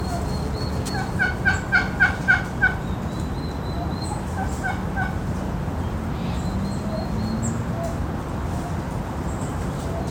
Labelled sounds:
Wild Turkey (Meleagris gallopavo)
- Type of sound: begging call, call
- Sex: female
- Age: adult, juvenile
- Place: Santa Cruz, Santa Cruz County, California, United States
- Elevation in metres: 50
- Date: 2020-08-24 16:48
- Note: These noises came from a small group of Wild Turkey females and their young I saw in my back yard. These sound to me like begging calls from the young, though I'm not sure what the adult females' calls represent. The environment in my back yard is a mixed woodland, dominated by coast live oak and California bay. The day was warm, with good lighting overall